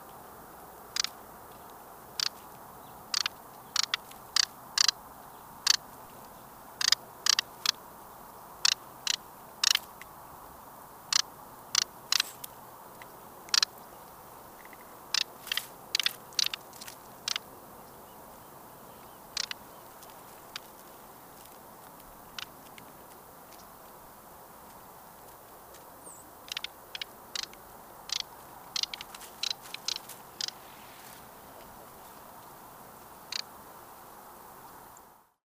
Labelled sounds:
Wrentit (Chamaea fasciata)
- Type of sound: call